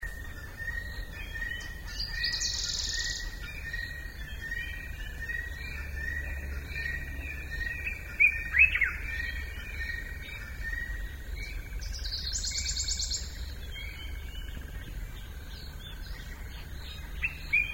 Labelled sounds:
White-bellied Sunbird (Cinnyris talatala)
- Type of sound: song
- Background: Dark-capped Bulbul (Pycnonotus tricolor)
- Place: Hoedspruit, South Africa
- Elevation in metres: 520
- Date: 2009-11-05 6:30